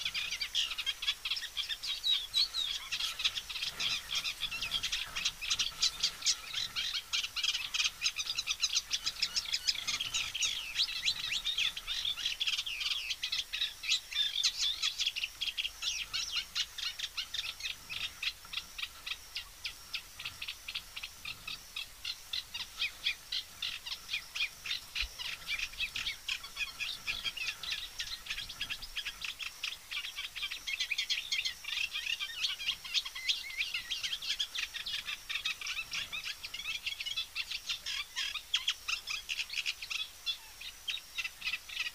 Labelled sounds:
African Reed Warbler (Acrocephalus baeticatus)
- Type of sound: song